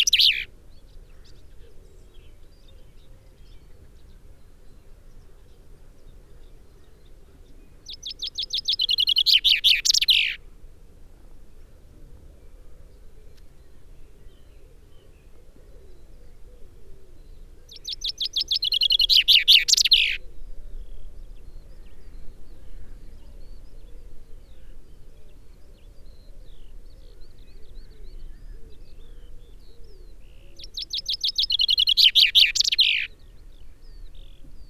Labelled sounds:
Common Chaffinch (Fringilla coelebs)